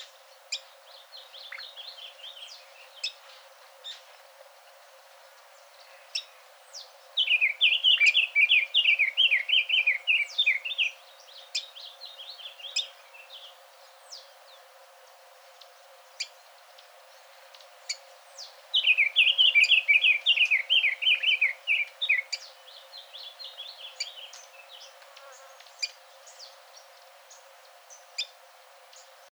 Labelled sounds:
Diademed Tanager (Stephanophorus diadematus)
- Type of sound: song